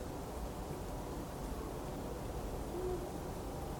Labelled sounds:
Long-eared Owl (Asio otus)
- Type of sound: nocturnal flight call
- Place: Wavrans-sur-l'Aa - Pas-de-Calais, France
- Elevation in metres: 50
- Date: 2020-08-27 00:00